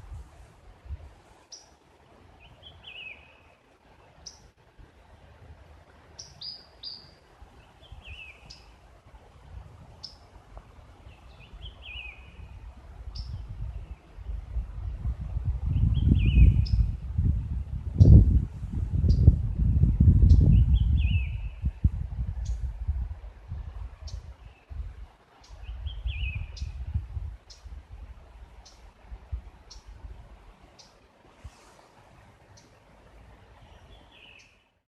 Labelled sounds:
White-whiskered Laughingthrush (Trochalopteron morrisonianum)